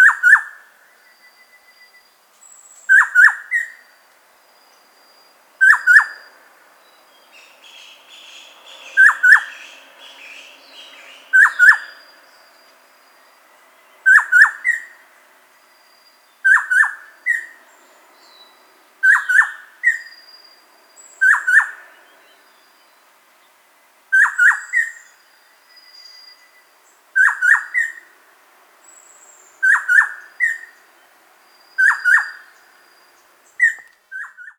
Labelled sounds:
Black-necklaced Scimitar Babbler (Erythrogenys erythrocnemis)
- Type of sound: song